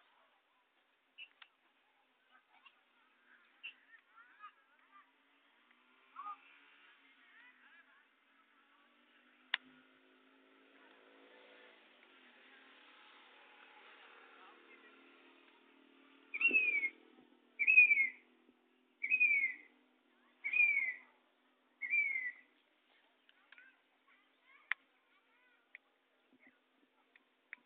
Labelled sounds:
Grey-bellied Cuckoo (Cacomantis passerinus)
- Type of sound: call